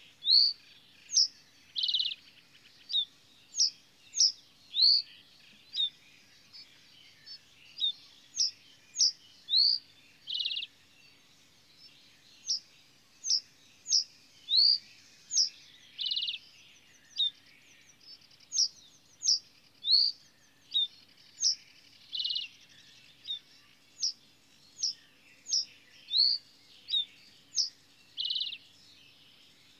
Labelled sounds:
Common Reed Bunting (Emberiza schoeniclus)
- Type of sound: song